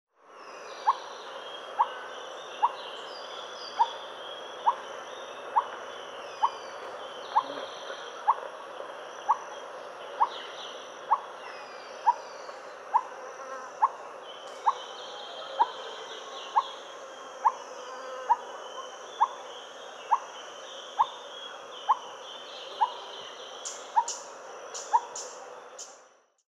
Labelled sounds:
Malabar Barbet (Psilopogon malabaricus)
- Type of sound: song
- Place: Deshadan Mountain Resort, Munnar, Idukki County, Kerala, India
- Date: 2017-04-15 17:00